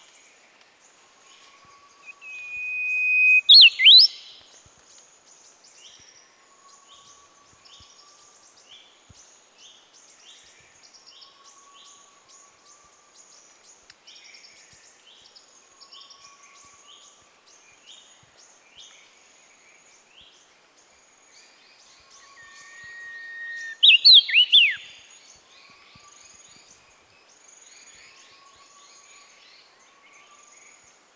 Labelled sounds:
Brown-flanked Bush Warbler (Horornis fortipes)
- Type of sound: song
- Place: Eaglenest WLS - Lama Camp, India
- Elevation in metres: 2400
- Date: 2017-03-02 06:15
- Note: One in bushes on north slope at km 12 marker, below the camp